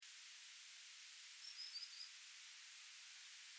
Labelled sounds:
Common Sandpiper (Actitis hypoleucos)
- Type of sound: nocturnal flight call
- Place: Klerken Dorp (near Houthulst), West-Vlaanderen, Vlaams Gewest, Belgium
- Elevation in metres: 30
- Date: 2023-05-27 22:41